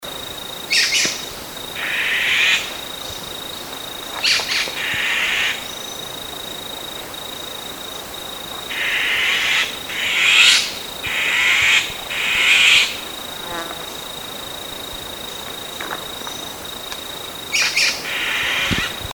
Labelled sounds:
Black-throated Jay (Cyanolyca pumilo)
- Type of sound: call, song
- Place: Lagos de Montebello, Chiapas, Mexico
- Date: 2009-03-14